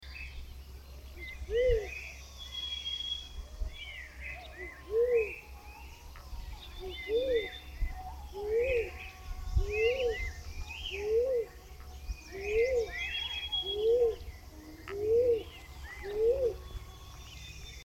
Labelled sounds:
Barred Cuckoo-Dove (Macropygia unchall)
- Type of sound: call
- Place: Lava, Darjeeling, West Bengal, India
- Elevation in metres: 2100
- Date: 2016-05-22 08:00